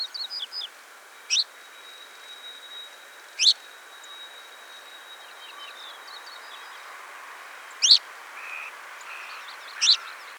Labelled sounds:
Richard's Pipit (Anthus richardi)
- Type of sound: call, flight call, "duit call
- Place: Slyudyansky District, Irkutskaya oblast', Russian Federation
- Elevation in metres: 460
- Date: 2019-06-19 06:00